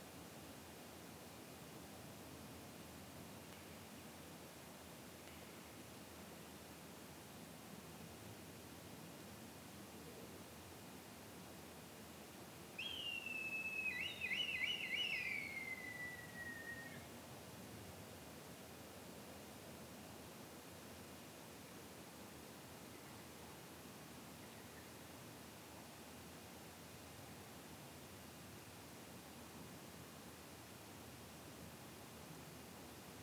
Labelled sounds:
Red Kite (Milvus milvus)
- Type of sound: call